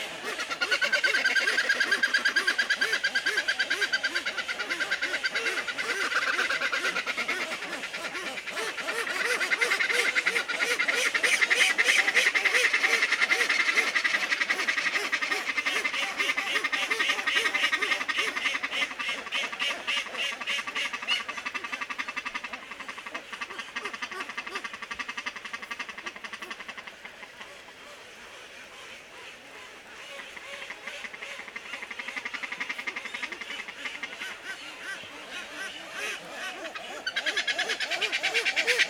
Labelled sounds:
Westland Petrel (Procellaria westlandica)